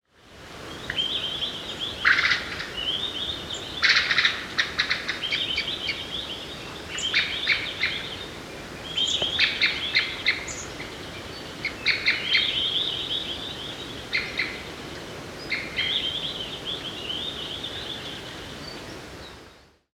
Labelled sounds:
White-collared Blackbird (Turdus albocinctus)
- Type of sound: call
- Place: near Mangengoth, Helambu region, Nepal
- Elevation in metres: 3300
- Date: 2023-03-08 08:00